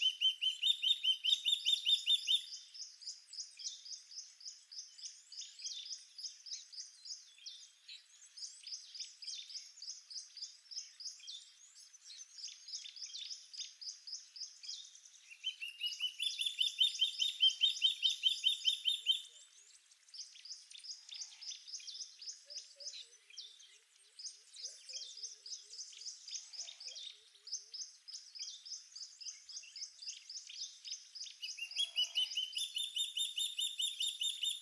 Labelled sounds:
Gabar Goshawk (Micronisus gabar)
- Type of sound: call